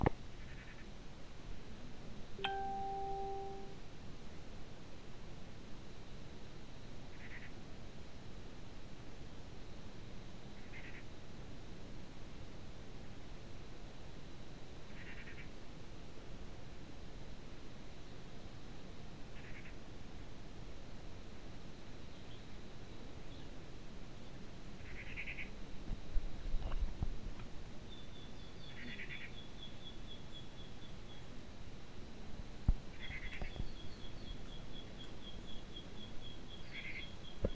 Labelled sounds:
Rwenzori Batis (Batis diops)
- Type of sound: call
- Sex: male
- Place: Rwenzori Mountains, Western Region, Uganda
- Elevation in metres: 2400
- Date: 2023-06-26 14:00